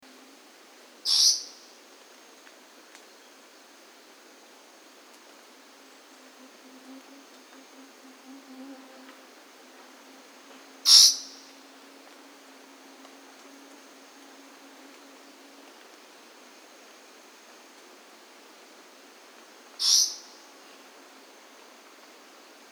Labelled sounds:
Blue Whistling Thrush (Myophonus caeruleus)
- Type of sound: call
- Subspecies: temminckii
- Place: Mishmi, nr Chidu (km10-12), Arunachal Pradesh, India
- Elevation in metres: 650
- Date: 2013-04-11 13:33